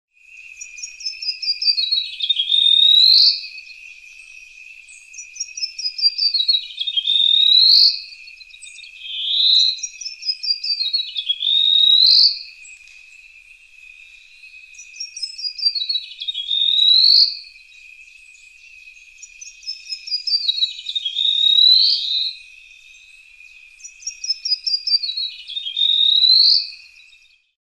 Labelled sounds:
Russet-crowned Warbler (Myiothlypis coronata)
- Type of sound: song
- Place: El Morro road, Merida 2000 -, Venezuela
- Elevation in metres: 2400
- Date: 2000-07-29 07:00